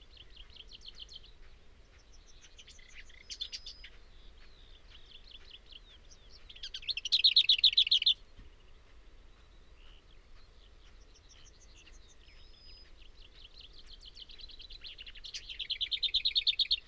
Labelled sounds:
Lesser Whitethroat (Curruca curruca)
- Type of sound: song